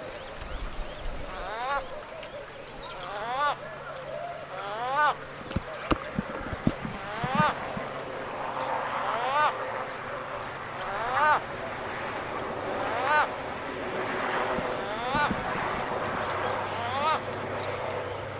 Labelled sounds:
White-bellied Go-away-bird (Crinifer leucogaster)
- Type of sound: call